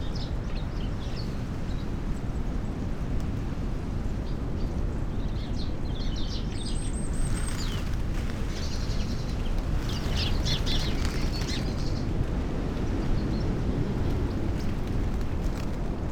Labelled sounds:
Eurasian Tree Sparrow (Passer montanus)